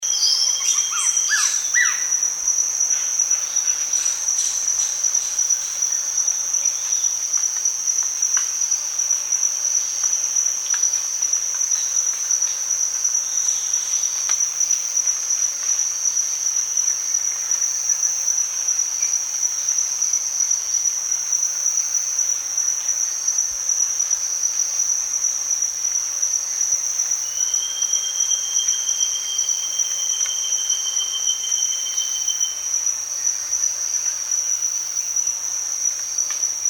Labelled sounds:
Greyish Mourner (Rhytipterna simplex)
- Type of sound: song
- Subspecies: simplex
- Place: Estação Ecológica de Murici, Alagoas, Brazil
- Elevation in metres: 110
- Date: 1998-03-23 05:57